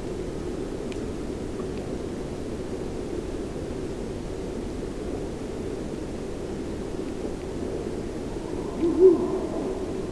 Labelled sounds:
Ural Owl (Strix uralensis)